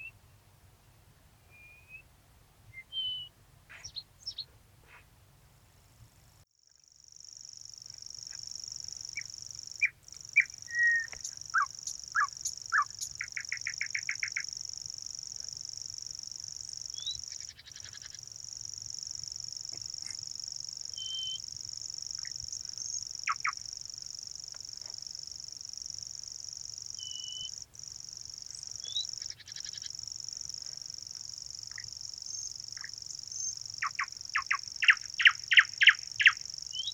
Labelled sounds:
Thrush Nightingale (Luscinia luscinia)
- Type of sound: song